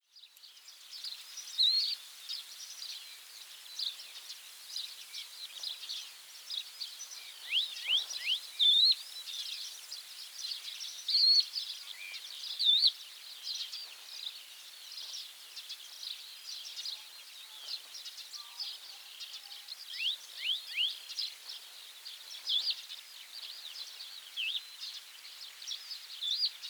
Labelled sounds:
Crested Lark (Galerida cristata)
- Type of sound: call, imitation, song
- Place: Gmina Jutrosin (near Szkaradowo), rawicki, wielkopolskie, Poland
- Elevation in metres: 100
- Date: 2019-06-16 07:50
- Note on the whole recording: Bird sitting on a wire, countryside, high pass filter 2000 Hz 12 dB, ZOOM H1n